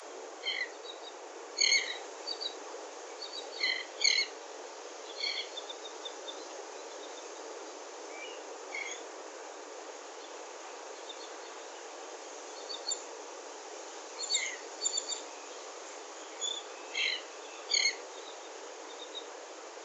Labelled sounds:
Royal Tern (Thalasseus maximus)
- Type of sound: call, song
- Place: Playa del Chivo, Cuba
- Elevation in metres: 0
- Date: 2019-09-05 13:44
- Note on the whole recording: Recorded with Hi-Res Audio Recorder 0.10.0.76; using a Huawei Y360-U31 smartphone. Edited in Audacity 2.3.2 GNU/Linux version [Normalize -3 dB; high pass filter (48 dB & 250 Hz)]